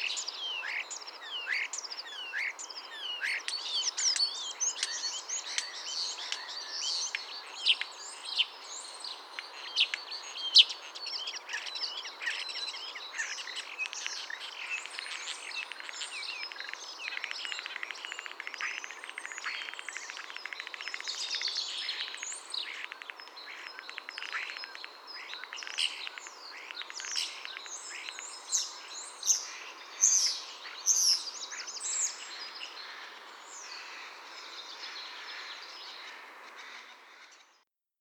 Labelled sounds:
Common Starling (Sturnus vulgaris)
- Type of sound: song